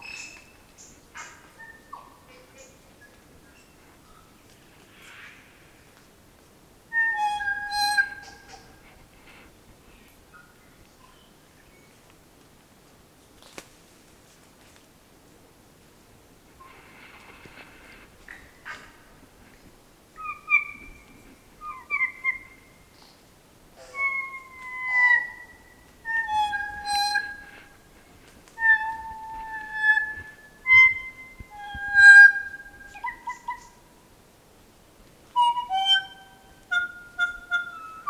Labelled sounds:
North Island Kokako (Callaeas wilsoni)